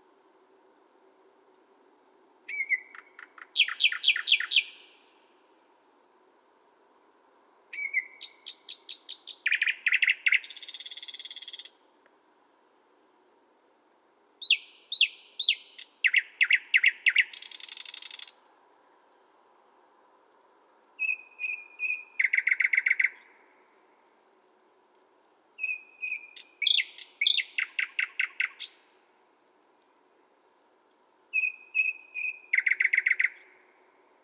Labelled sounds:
Common Nightingale (Luscinia megarhynchos)
- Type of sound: song